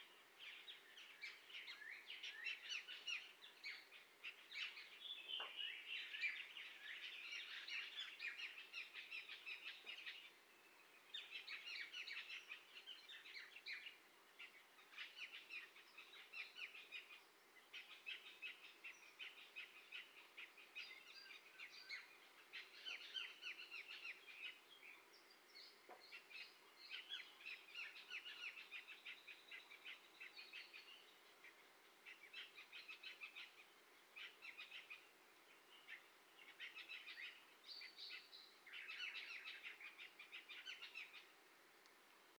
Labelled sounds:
Masked Laughingthrush (Pterorhinus perspicillatus)
- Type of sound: call